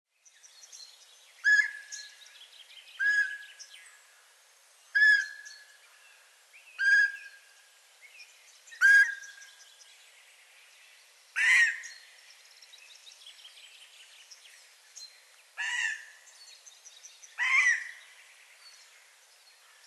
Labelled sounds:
Greater Spotted Eagle (Clanga clanga)
- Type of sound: call
- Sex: female, male
- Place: Kose vald, Harjumaa, Estonia
- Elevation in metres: 80
- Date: 2018-04-17 08:11
- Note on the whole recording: Male calling on nest, female calling in background coming after 7 minutes to nest and male leaves. After 5 minutes silence (not in recording) female starts calling. After 4 minutes male returns and after a short time they both leave. Recorded from webcam Greater spotted eagle (Konnakotkas), Kose vald, Harjumaa, Estonia